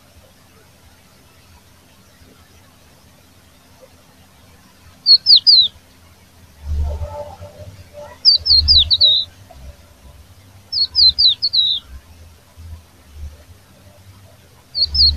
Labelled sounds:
Crested Lark (Galerida cristata)
- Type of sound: call